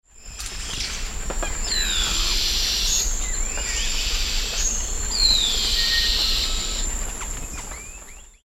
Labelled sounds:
Ocellated Antbird (Phaenostictus mcleannani)
- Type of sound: call
- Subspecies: pacificus
- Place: Esmeraldas: Agua Blanca, Río Chimbagal, Ecuador
- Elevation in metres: 100
- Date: 2001-05-22